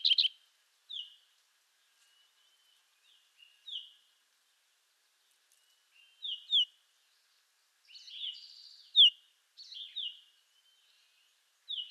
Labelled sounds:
Olive Warbler (Peucedramus taeniatus)